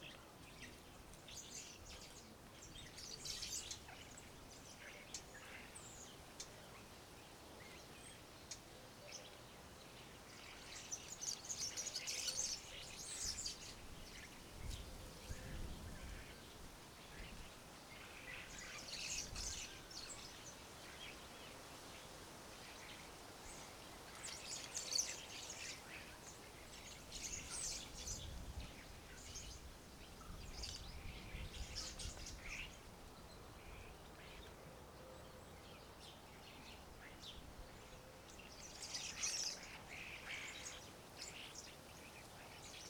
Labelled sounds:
Common Starling (Sturnus vulgaris)
- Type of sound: call